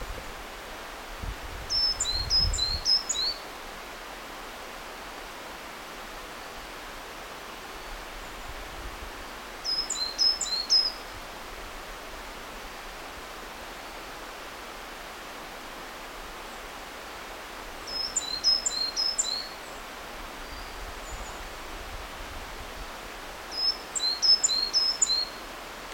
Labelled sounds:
Great Tit (Parus major)
- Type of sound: call
- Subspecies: corsus
- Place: Restonica area, Corte, Haute-Corse, Corse, France
- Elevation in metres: 750
- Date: 2016-07-29 07:00